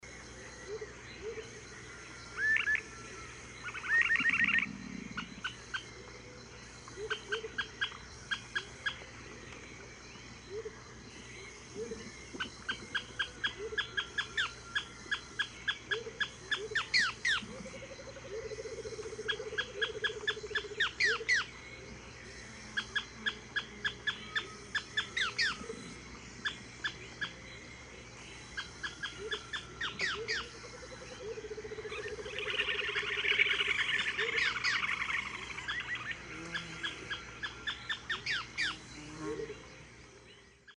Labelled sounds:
Pied Plover (Hoploxypterus cayanus)
- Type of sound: song
- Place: Reserva Extrativista Alto Juruá. Foz do Breu, Brazil
- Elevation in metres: 230
- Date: 1999-09-15